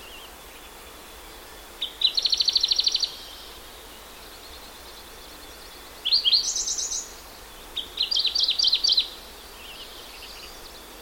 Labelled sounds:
Martens's Warbler (Phylloscopus omeiensis)
- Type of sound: song